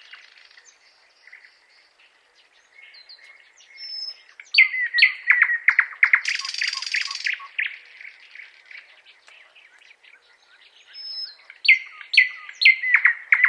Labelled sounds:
Thrush Nightingale (Luscinia luscinia)
- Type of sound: song